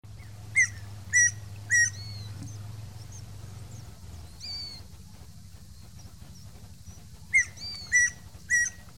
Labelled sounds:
Tawny Antpitta (Grallaria quitensis)
- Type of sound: song
- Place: Loja: 5 km E Cerro Arcos, Ecuador
- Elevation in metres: 3400
- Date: 2018-12-30 13:30